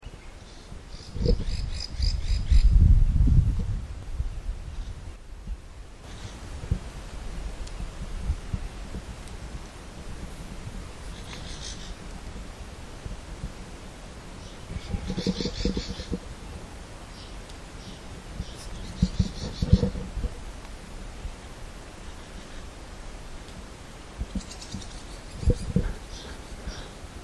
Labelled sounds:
Cardinal Woodpecker (Dendropicos fuscescens)
- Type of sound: call
- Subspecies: lepidus
- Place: Gwassi Hills, Kenya
- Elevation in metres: 2000
- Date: 2011-01-19 08:00
- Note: Some wind/mic-handling noise